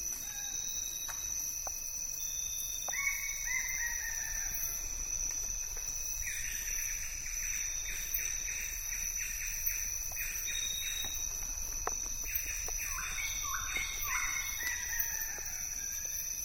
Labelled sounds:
Common Paradise Kingfisher (Tanysiptera galatea)
- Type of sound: song